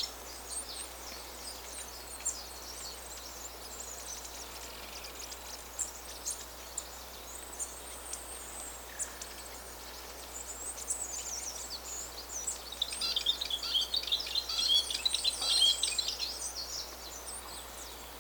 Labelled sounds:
Scarlet-bellied Mountain Tanager (Anisognathus igniventris)
- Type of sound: song